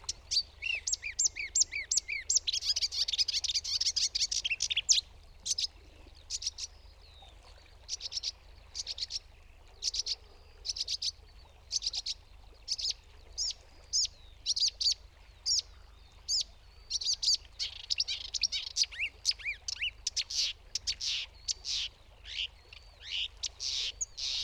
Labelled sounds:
Marsh Warbler (Acrocephalus palustris)
- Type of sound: song